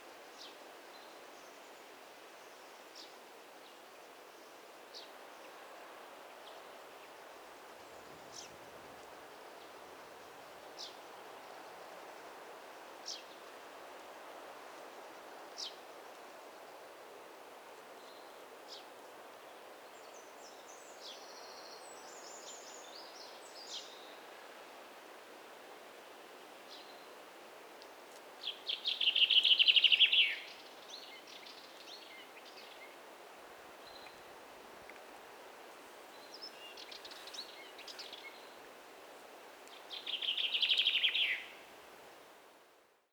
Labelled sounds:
Common Chaffinch (Fringilla coelebs)
- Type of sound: song